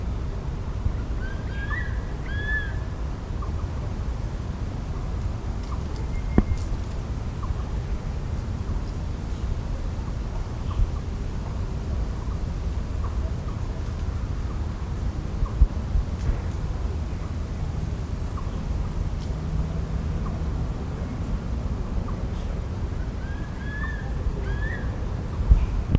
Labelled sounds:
Crested Serpent Eagle (Spilornis cheela)
- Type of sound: flight call
- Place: Shilin District (near Taipei), Taipei City, Taiwan
- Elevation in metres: 300
- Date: 2023-01-14 10:13